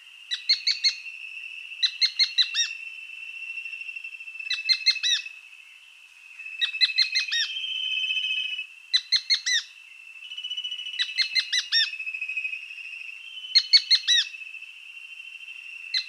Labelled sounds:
Rusty-headed Spinetail (Synallaxis fuscorufa)
- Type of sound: song